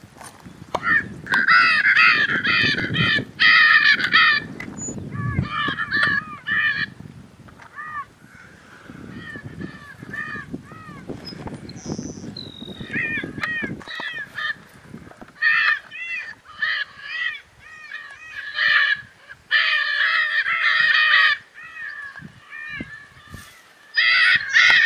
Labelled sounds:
Lear's Macaw (Anodorhynchus leari)
- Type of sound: flight call, song
- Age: adult
- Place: Euclides da Cunha, Bahia, Brazil
- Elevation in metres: 550
- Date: 2022-01-09 10:36